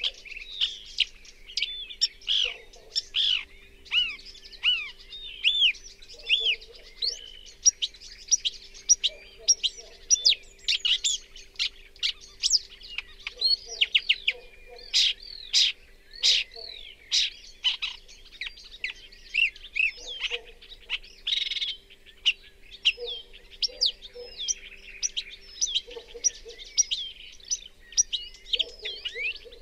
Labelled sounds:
Marsh Warbler (Acrocephalus palustris)
- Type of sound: song